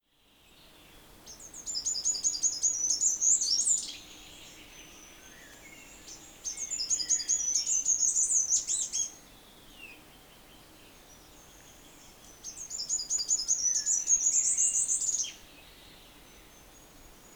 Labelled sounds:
Goldcrest (Regulus regulus)
- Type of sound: song
- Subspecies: azoricus
- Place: Azores, Portugal
- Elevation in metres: 750
- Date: 2015-07-05 12:30